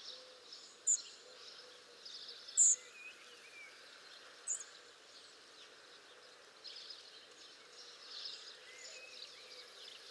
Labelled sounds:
Mediterranean Flycatcher (Muscicapa tyrrhenica)
- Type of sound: call